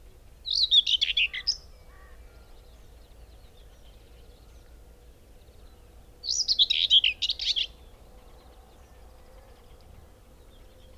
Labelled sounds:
Common Whitethroat (Curruca communis)
- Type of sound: song
- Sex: male
- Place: Ryedale District (near Helperthorpe), North Yorkshire, England, United Kingdom
- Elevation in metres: 80
- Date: 2014-07-02 05:00
- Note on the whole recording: Whitethroat song ... not filtered ... binaural dummy head ... time edited